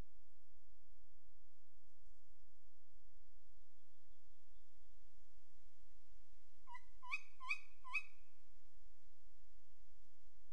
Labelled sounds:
Tawny Owl (Strix aluco)
- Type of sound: call